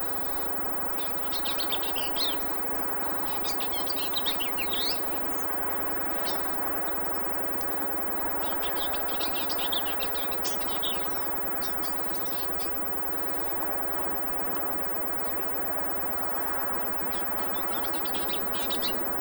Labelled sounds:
Bell's Vireo (Vireo bellii)
- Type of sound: song